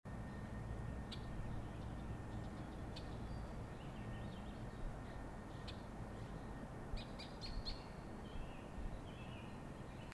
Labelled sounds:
Brewer's Blackbird (Euphagus cyanocephalus)
- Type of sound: song
- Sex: male
- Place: Thacker Regional Park (near Hope), Fraser Valley, British Columbia, Canada
- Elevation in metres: 60
- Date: 2020-05-02 18:00